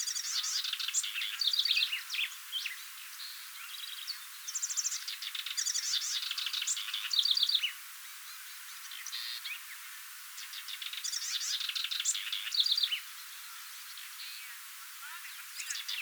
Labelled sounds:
House Wren (Troglodytes aedon)
- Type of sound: song